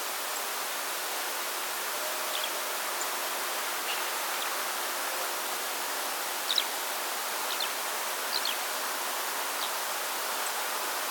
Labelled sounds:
Eurasian Skylark (Alauda arvensis)
- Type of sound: nocturnal flight call